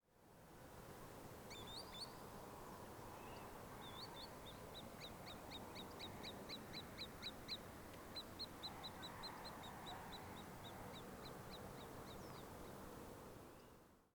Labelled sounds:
Green Sandpiper (Tringa ochropus)
- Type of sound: call
- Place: Gmina Krzywiń (near Krzywiń), Powiat kościański, Wielkopolskie, Poland
- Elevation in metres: 70
- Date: 2021-08-12 05:30
- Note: Recorder left on a flooded meadow, ZOOM H5, amplified 5 dB